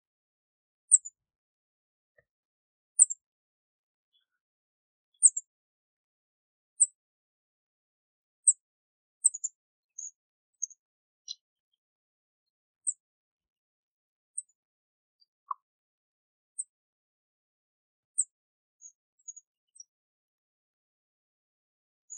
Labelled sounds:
Rock Bunting (Emberiza cia)
- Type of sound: song
- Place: Yahyalı, Kayseri, Turkey
- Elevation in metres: 1600
- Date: 2023-04-20 17:30